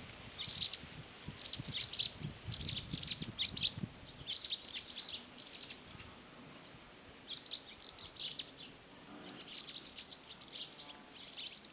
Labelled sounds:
Barn Swallow (Hirundo rustica)